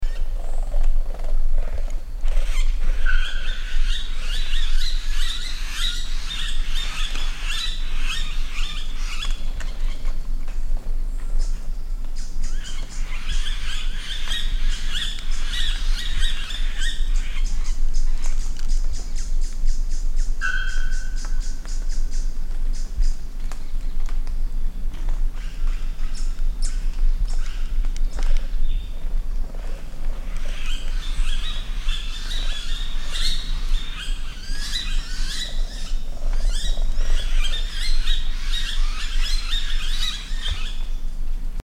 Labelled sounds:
Yellow-fronted Woodpecker (Melanerpes flavifrons)
- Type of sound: flight call, song
- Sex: female, male
- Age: adult
- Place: Reserva Biológica do Tinguá, Nova Iguaçu, RJ, Brazil
- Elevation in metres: 185
- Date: 2020-08-01 10:30
- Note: At the beginning of the recording we hear the mechanical sound made by the wings while they fly. A flock with five birds on canopy